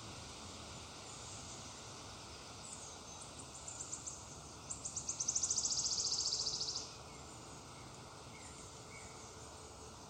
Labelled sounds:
Wood Warbler (Phylloscopus sibilatrix)
- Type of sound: song